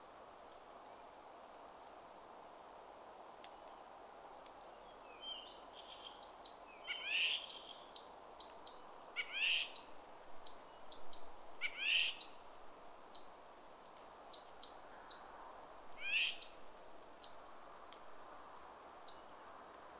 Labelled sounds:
Blyth's Reed Warbler (Acrocephalus dumetorum)
- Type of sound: imitation, song
- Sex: male
- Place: Vändra, Põhja-Pärnumaa Rural Municipality, Pärnu maakond, Estonia
- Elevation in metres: 40
- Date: 2023-05-28 23:30
- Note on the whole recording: It's nr 7! Here is Tudvi! Man he loved to sing the "Misvei Tartaviido!" part a lot, so catchy! He sang near graveyard so in an area I had good access to, inside bush! I had to walk a road of weeks to that area to get close to. My parabol fell down while it recorded so I had to assemble it from other audios I recorded same night. My recordings are usually around 1 hour or more long, to get MAXIMUM epic moments from their songs, as sometimes they make certain unique parts maybe 2x a time so it is always cool to get lots of different mimicries and epic tempos recorded! Sometimes I can't get more than 30 minutes because time ran out or weather was bad and had to get as much as I could. But usual goal is atleast 1h, as I don't wanna miss any cool parts!!! Cleaned audio from self made noise and sometimes shortened pauses. Used Tascam DR-05x to record this with barabol what has Videomic Me mic attached to my Tascam